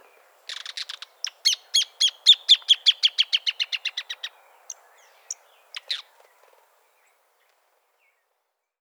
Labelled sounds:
Chestnut-backed Thornbird (Phacellodomus dorsalis)
- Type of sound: song
- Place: Utco District (near Celendín), Celendín Province, Cajamarca, Peru
- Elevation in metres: 2000
- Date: 2023-12-03 16:00
- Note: same as XC856015